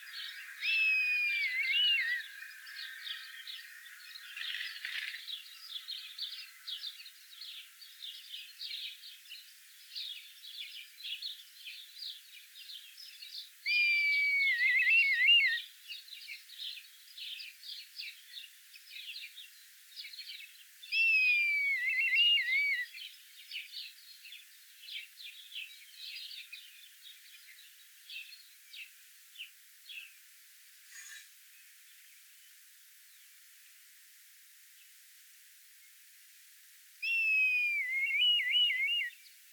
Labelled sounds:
Red Kite (Milvus milvus)
- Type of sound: call
- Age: adult
- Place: Schaumburg (near Obernkirchen), Detmold, Niedersachsen, Germany
- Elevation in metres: 70
- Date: 2021-02-28 12:49
- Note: two birds at courtship display, 00:00.5, 00:13.5, 00:20.7, 00:36.9